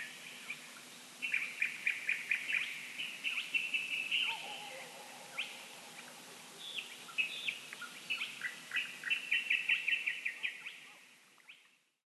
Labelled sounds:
Water Rail (Rallus aquaticus)
- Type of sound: song